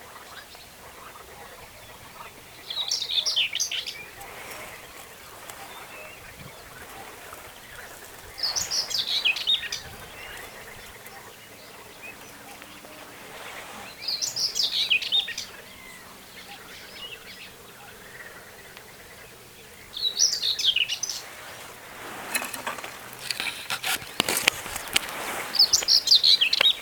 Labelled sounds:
Common Whitethroat (Curruca communis)
- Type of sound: song